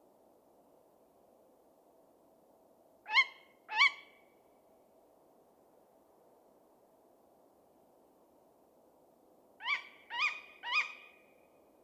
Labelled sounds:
Tawny Owl (Strix aluco)
- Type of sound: call